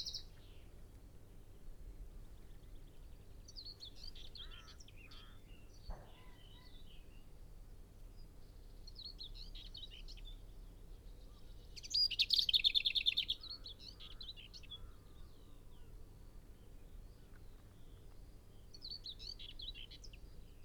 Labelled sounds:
Lesser Whitethroat (Curruca curruca)